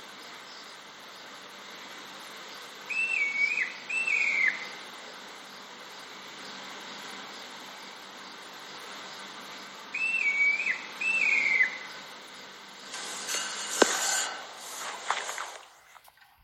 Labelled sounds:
Montane Nightjar (Caprimulgus poliocephalus)
- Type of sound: nocturnal flight call